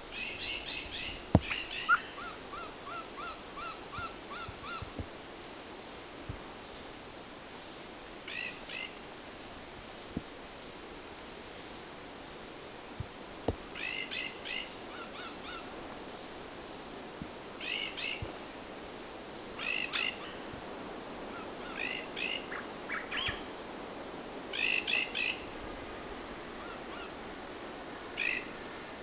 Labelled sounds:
Rubeho Akalat (Sheppardia aurantiithorax)
- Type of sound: call